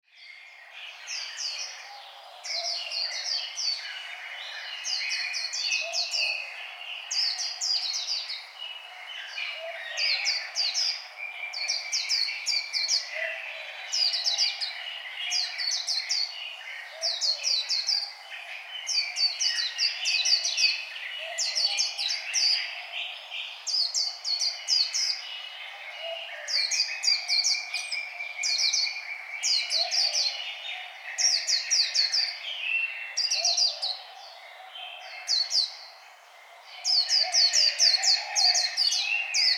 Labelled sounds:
Swinhoe's White-eye (Zosterops simplex)
- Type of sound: dawn song
- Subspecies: simplex
- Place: Tianlin Community, Shanghai, China
- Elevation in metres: 10
- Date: 2022-03-24 06:05